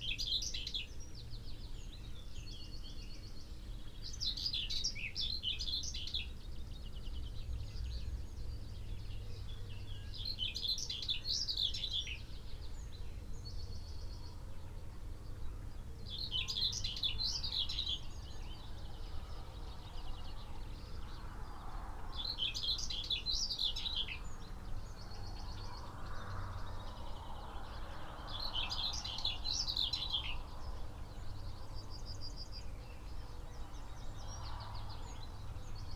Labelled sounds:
Common Whitethroat (Curruca communis)
- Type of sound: song